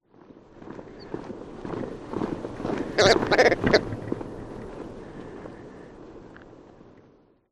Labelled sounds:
Willow Ptarmigan (Lagopus lagopus)
- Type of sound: call
- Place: Kuoletisjaure, Mierkenis, Arjeplog Municipality, Norrbottens län, Sweden
- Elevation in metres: 700
- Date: 2020-06-14 09:30